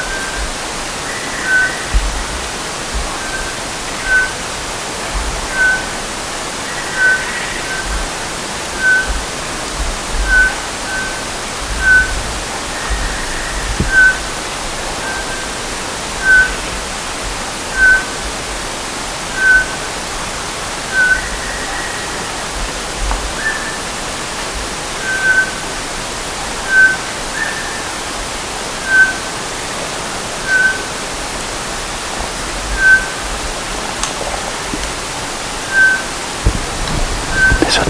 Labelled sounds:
Dark Batis (Batis crypta)
- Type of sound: call